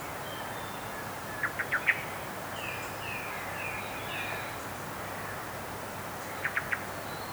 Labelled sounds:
Song Thrush (Turdus philomelos)
- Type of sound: alarm call
- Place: Galez, Hautes-Pyrénées, Occitanie, France
- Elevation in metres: 460
- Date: 2021-02-06 07:42